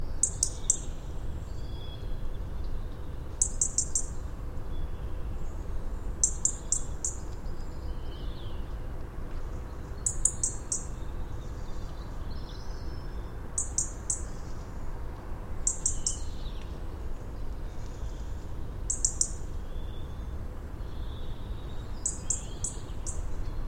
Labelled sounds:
European Robin (Erithacus rubecula)
- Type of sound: call
- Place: F44 - LA-CHAPELLE-SUR-ERDRE, center, France
- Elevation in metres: 30
- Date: 2016-01-01 07:00